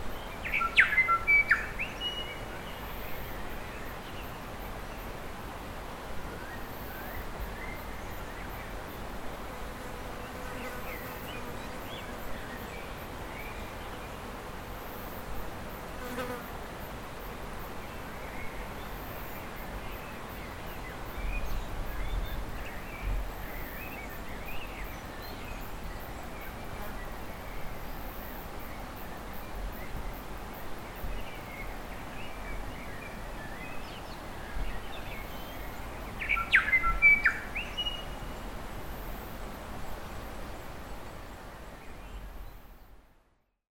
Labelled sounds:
New Zealand Bellbird (Anthornis melanura)
- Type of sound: song